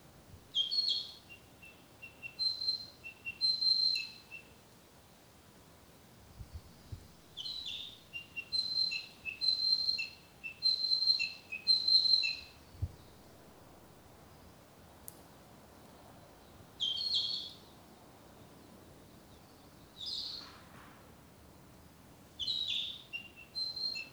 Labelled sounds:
Narcissus Flycatcher (Ficedula narcissina)
- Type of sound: song
- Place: Kyōto-shi, Kyōto-fu, Japan
- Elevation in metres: 200
- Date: 2018-04-28 12:50
- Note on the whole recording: According to Anon Torimi, this is a Narcissus flycatcher (Ficedula narcissina), typical song. Background: Zosterops japonicus, Corvus macrorhynchos. Two repeated notes after the introduction. The whole sequence repeats with changes. This recording is de-noised to lower the sound of the river and of the wind in the trees. The original is XC413262